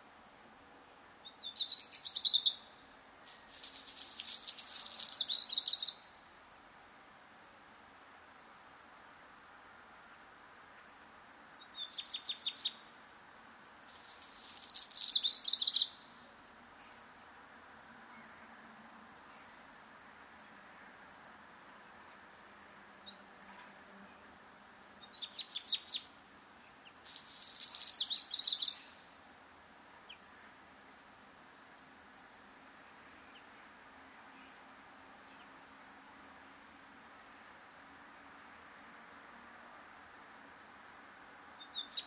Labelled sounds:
Black Redstart (Phoenicurus ochruros)
- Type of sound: song